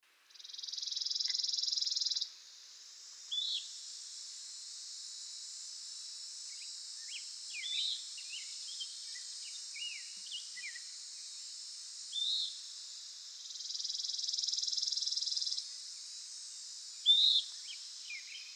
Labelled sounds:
Chipping Sparrow (Spizella passerina)
- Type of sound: song
- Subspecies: arizonae
- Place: Rucker Canyon, Chiricahua Mountains, United States
- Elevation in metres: 1700
- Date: 2015-05-31 09:35
- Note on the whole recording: individual No 2 recorded today